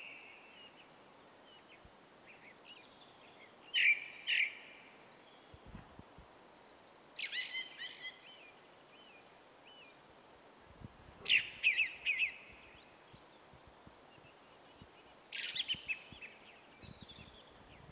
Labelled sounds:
Ring Ouzel (Turdus torquatus)
- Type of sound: song